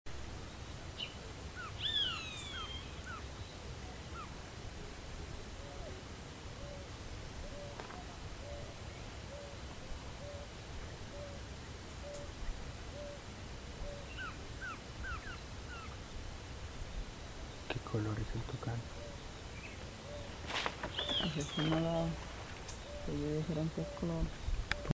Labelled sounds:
Roadside Hawk (Rupornis magnirostris)
- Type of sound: song
- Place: Coloso, Sucre, Montes de Maria, Colombia
- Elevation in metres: 300
- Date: 2011-08-08 08:00